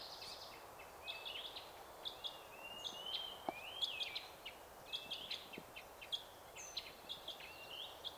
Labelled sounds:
Red Crossbill (Loxia curvirostra)
- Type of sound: alarm call, flight call
- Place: Ramsey Vista Campground, Carr Canyon, AZ, United States
- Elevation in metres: 2200
- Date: 2015-04-25 07:30
- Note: Presumed Type 6 Red Crossbills. 'toop' or excitement calls and flight calls match the other, scant recordings of this species. The toops here match XC181426, and the "U"-shaped flight calls match XC202695 both recorded at Mt. Lemmon's Rose Canyon Lake. Note both of those birds were photographed as having truly massive bills, thus ruling out any other flight call types. Recordings here presented in tough conditions, with wind, and birds very high in the trees. Habitat: ponderosa and apache/chihuahua pine. A few douglas firs mixed in